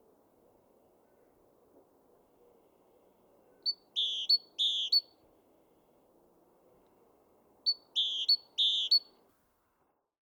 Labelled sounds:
Great Tit (Parus major)
- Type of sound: song